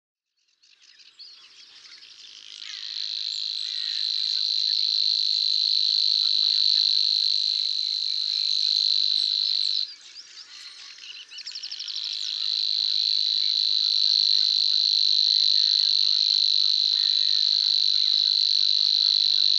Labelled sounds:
Savi's Warbler (Locustella luscinioides)
- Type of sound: song
- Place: Groot Rietveld, Kallo, Oost-Vlaanderen, Belgium
- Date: 2011-04-17